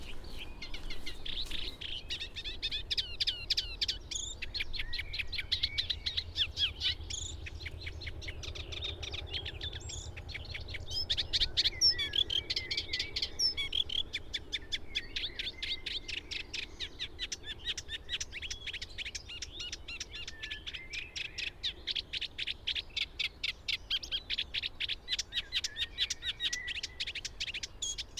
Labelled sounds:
Eurasian Reed Warbler (Acrocephalus scirpaceus)
- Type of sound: song
- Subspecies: scirpaceus
- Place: Great Britain, Somerset, England, United Kingdom
- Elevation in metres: 0
- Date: 2019-04-26 12:41